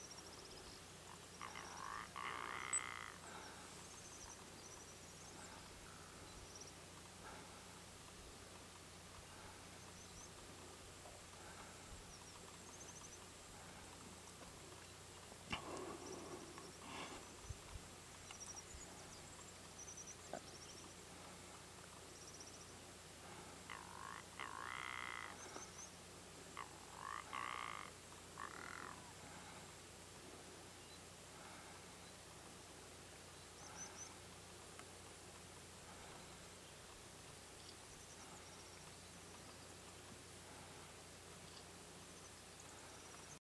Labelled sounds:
Rock Ptarmigan (Lagopus muta)
- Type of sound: call